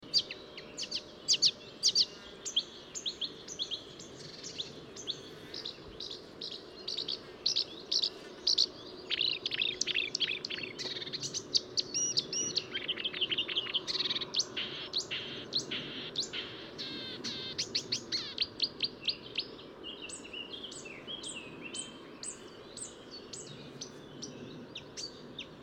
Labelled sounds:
Marsh Warbler (Acrocephalus palustris)
- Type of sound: song
- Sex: male
- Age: adult
- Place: Arrondissement de Pontarlier (near Sainte-Colombe), Doubs, Bourgogne-Franche-Comté, France
- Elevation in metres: 800
- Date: 2022-06-21 07:00